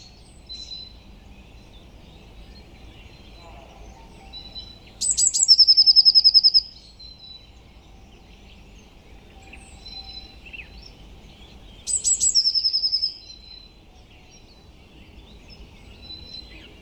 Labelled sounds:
Eurasian Blue Tit (Cyanistes caeruleus)
- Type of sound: song